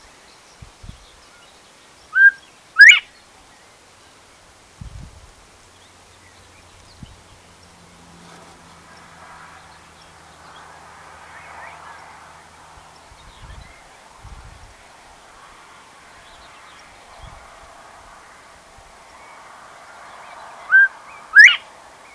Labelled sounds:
Northern Bobwhite (Colinus virginianus)
- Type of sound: song